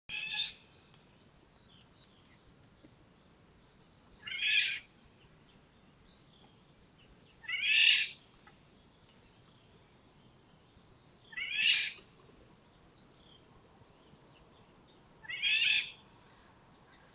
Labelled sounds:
Eurasian Golden Oriole (Oriolus oriolus)
- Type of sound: call
- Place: Oder-Spree (near Storkow (Mark)), Brandenburg, Germany
- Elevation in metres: 40
- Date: 2018-07-16 05:30